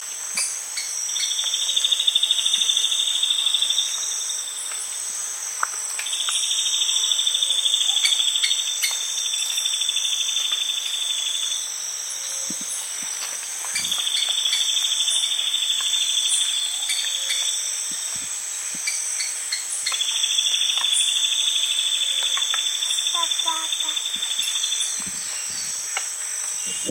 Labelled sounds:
Spot-winged Antbird (Myrmelastes leucostigma)
- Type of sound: song
- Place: Roura, Beauséjour, French Guiana
- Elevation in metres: 110
- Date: 2019-05-05 11:00